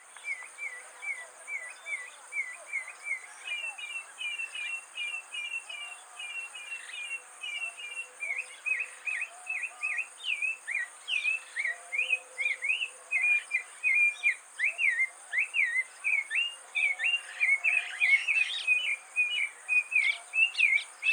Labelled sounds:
African Thrush (Turdus pelios)
- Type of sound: song
- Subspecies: chiguancoides
- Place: Station de recherche de SOTUBA, Bamako, Mali
- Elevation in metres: 320
- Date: 2019-06-16 18:00